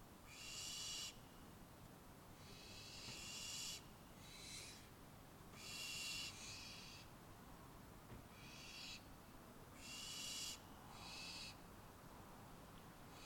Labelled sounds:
Western Barn Owl (Tyto alba)